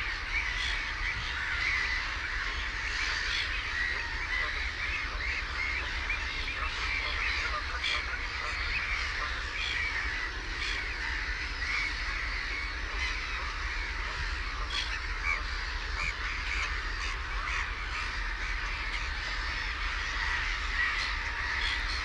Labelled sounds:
Black-headed Gull (Chroicocephalus ridibundus)